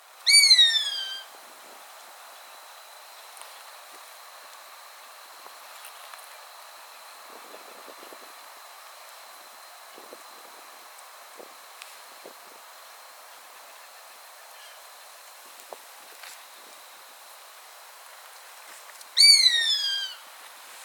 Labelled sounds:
Grey Hawk (Buteo plagiatus)
- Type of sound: call
- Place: Bentsen State Park, Texas, United States
- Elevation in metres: 35
- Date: 2018-11-17 12:20